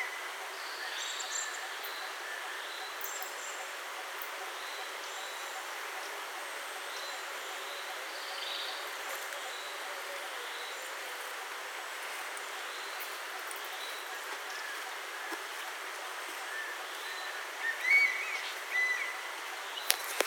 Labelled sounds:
Crested Serpent Eagle (Spilornis cheela)
- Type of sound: call